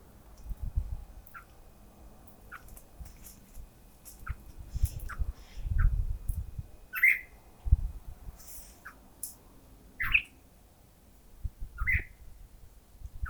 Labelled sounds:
Blue-and-white Mockingbird (Melanotis hypoleucus)
- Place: Zoológico de San José, San Cristóbal de las Casas, Chiapas, Mexico
- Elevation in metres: 2400
- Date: 2021-08-16 11:30